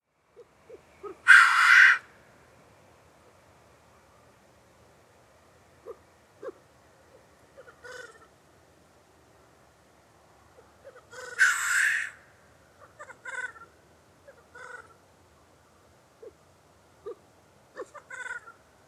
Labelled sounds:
Black Grouse (Lyrurus tetrix)
- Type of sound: song
- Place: Kåddis, Umeå, Västerbottens län, Sweden
- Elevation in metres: 60
- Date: 2022-11-01 07:30